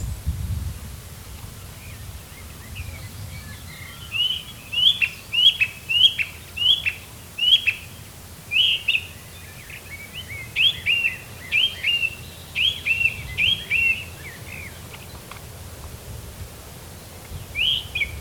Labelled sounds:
Song Thrush (Turdus philomelos)
- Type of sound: song